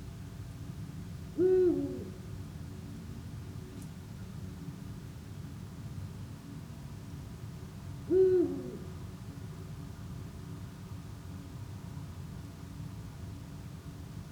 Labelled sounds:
Eurasian Eagle-Owl (Bubo bubo)